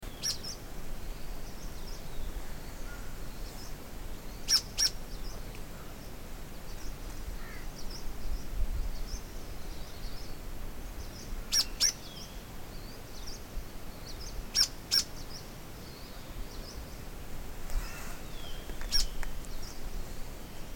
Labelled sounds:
Bar-throated Minla (Actinodura strigula)
- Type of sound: call
- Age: adult
- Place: Kareri lake, India
- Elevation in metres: 3000
- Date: 2021-09-17 07:00
- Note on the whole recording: a Pair foraging early in the morning and calling fromRhododendron bushes